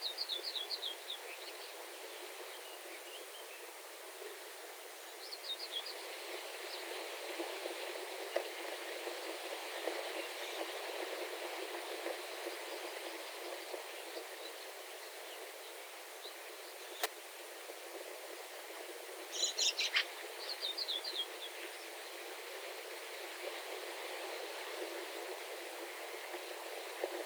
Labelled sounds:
Common Whitethroat (Curruca communis)